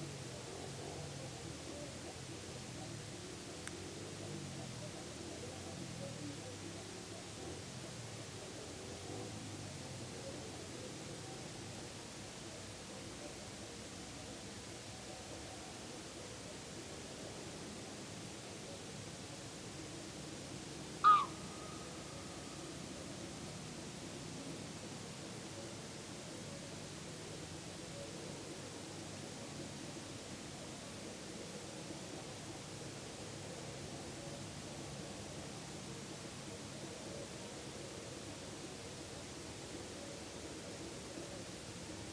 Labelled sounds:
Eurasian Bittern (Botaurus stellaris)
- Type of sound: nocturnal flight call